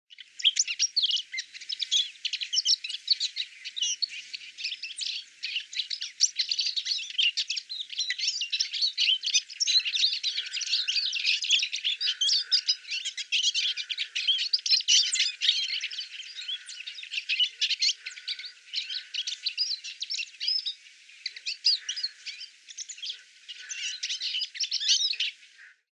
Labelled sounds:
Black Siskin (Spinus atratus)
- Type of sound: song
- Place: Mountains east of Yavi, Jujuy, Argentina
- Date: 2013-10-17 11:00